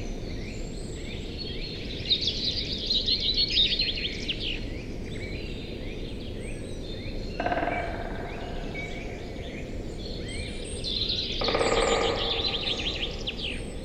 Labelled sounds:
Great Spotted Woodpecker (Dendrocopos major)
- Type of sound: drumming